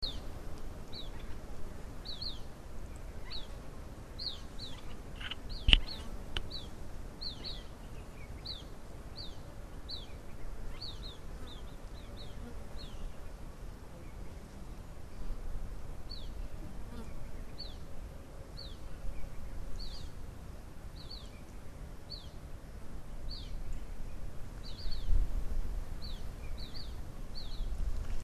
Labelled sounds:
Red-backed Mannikin (Spermestes nigriceps)
- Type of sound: song
- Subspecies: nigriceps
- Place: Nairobi National Park, Kenya
- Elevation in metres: 1666
- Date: 2012-02-05